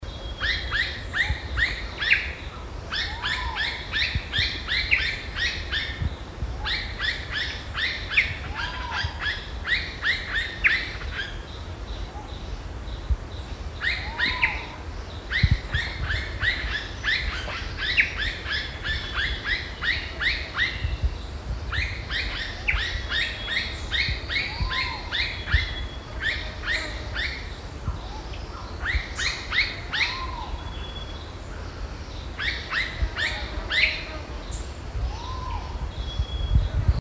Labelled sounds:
Makira Honeyeater (Meliarchus sclateri)
- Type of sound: call
- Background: Oriole Whistler (Pachycephala orioloides), Reinwardtoena crassirostris (song)
- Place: Baranaigasi Ridge, Makira, Solomon Islands
- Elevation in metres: 900
- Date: 2006-11-30 08:30
- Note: Not seen. Tape ref. A 135-143 background: Reinwardtoena crassirostris (song), Pachycephala pectoralis (call), Monarcha castaneiventris?